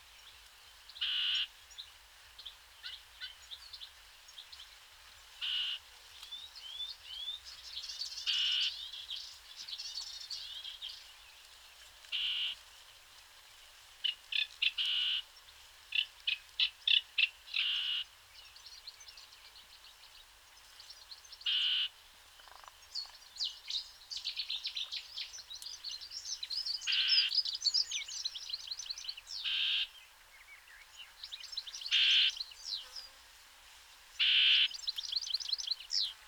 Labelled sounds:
Eurasian Reed Warbler (Acrocephalus scirpaceus)